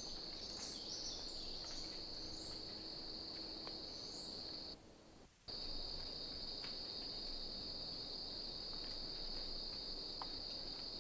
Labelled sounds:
Gorgeted Wood Quail (Odontophorus strophium)
- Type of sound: song